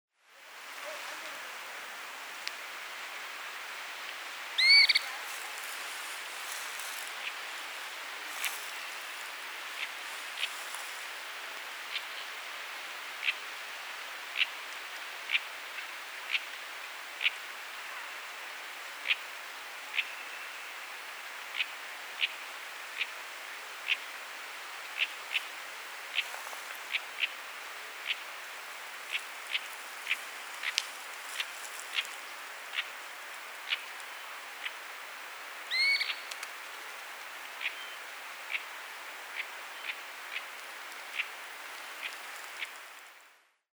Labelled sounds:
Cliff Flycatcher (Hirundinea ferruginea)
- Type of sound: call
- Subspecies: pallidior
- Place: Refugio Los Volcanes, Bolivia
- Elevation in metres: 1100
- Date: 2016-09-06 12:00
- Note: Natural calls given from a bird about 1-2m up in small trees in lodge clearing